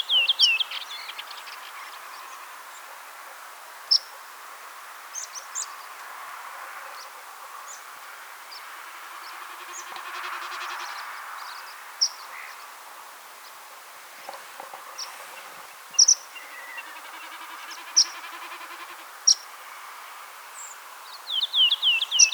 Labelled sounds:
Meadow Pipit (Anthus pratensis)